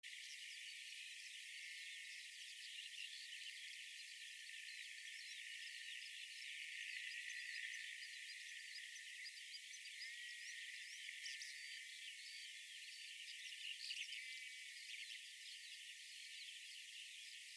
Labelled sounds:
Oriental Skylark (Alauda gulgula)
- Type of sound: song
- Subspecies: inconspicua
- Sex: male
- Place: Jizzakh District, Jizzakh Province, Uzbekistan
- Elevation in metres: 300
- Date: 2014-05-07 06:30